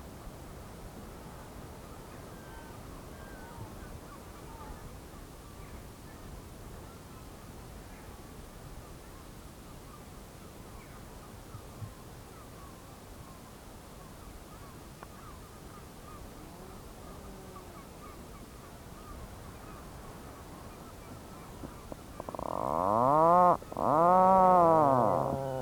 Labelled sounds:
Atlantic Puffin (Fratercula arctica)
- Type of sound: call